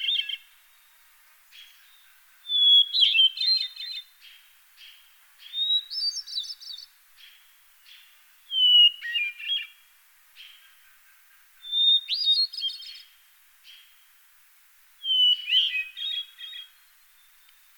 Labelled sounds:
Hermit Thrush (Catharus guttatus)
- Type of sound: song